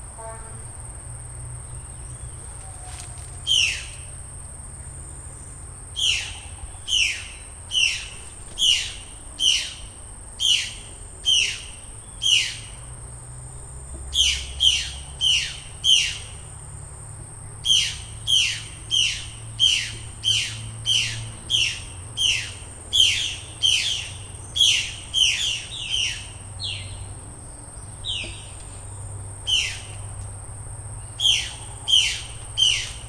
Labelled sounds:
Violaceous Jay (Cyanocorax violaceus)
- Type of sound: song
- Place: Villavicencio, Meta, Colombia
- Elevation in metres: 440
- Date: 2016-10-12 09:00
- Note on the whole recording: A flock of 6 individuals moving across a morichal " Mauritia sp" flying over the palms and producing some contact calls with an aparent agressive content. Recording distance was 10 meters